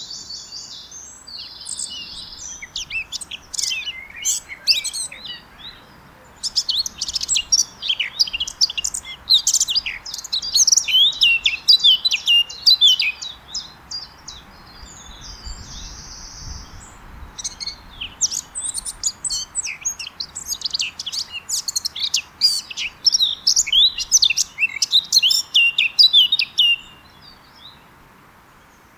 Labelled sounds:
Eurasian Blackcap (Sylvia atricapilla)
- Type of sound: song